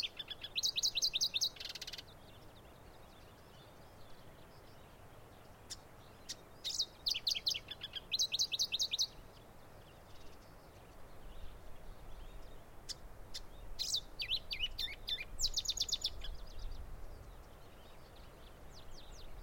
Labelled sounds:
Dusky Sunbird (Cinnyris fuscus)
- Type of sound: song